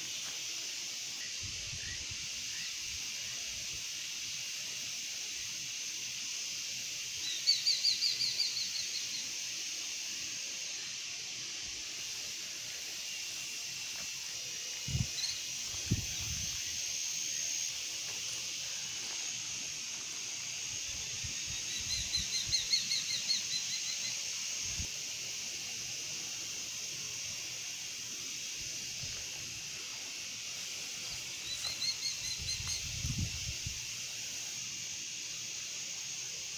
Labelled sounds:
Bat Falcon (Falco rufigularis)
- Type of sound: song